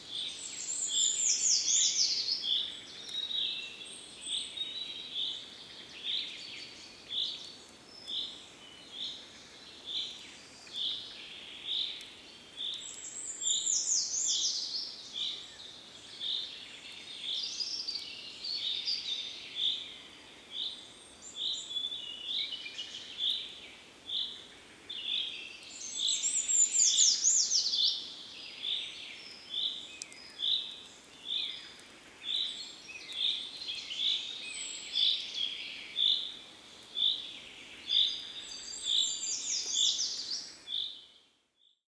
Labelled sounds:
Eurasian Treecreeper (Certhia familiaris)
- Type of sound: song